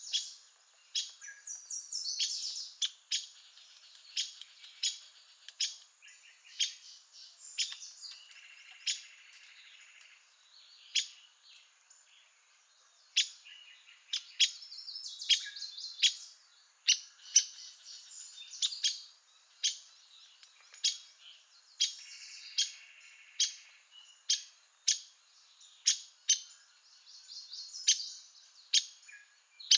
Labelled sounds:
Ladder-backed Woodpecker (Dryobates scalaris)
- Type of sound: call